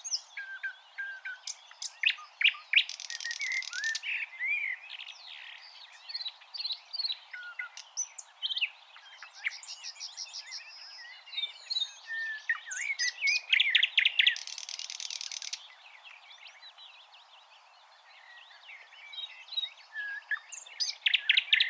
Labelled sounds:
Thrush Nightingale (Luscinia luscinia)
- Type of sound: song